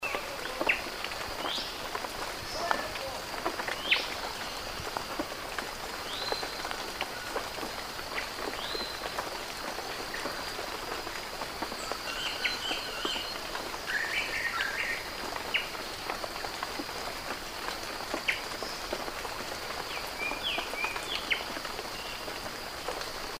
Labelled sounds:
Mountain Honeyeater (Microptilotis orientalis)
- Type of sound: call
- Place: Kama Village (Anji Valley) nr Mt Hagen Enga province, Papua New Guinea
- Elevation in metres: 1500
- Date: 2009-08-07 09:30
- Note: the 'chup' notes